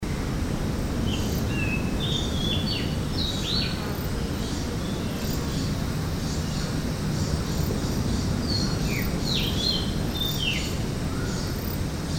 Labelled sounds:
Ranongga White-eye (Zosterops splendidus)
- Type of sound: song
- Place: Ranongga, Western Province, Solomon Islands
- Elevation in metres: 150
- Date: 2006-12-16 17:00
- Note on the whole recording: Tape ref. Edirol 16_1700